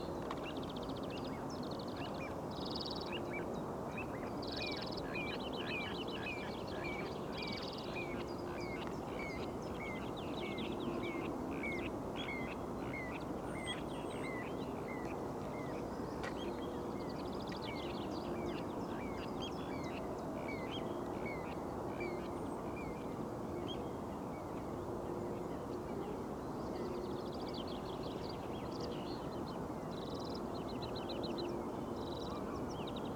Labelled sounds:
Little Ringed Plover (Charadrius dubius)
- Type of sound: call, song
- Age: adult
- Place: Wijk bij Duurstede, Wijk bij Duurstede, Utrecht, Netherlands
- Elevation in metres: 4
- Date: 2021-04-09 7:42
- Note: Olympus LS12 with 2 Primo EM172 mics. Birds were local, not migrating, possibly (pre-)breeding. Recorded at a daytime migration counting site located adjacent to the river Lek; the species has bred at/close to this site before. Song/calls were given in flight over the river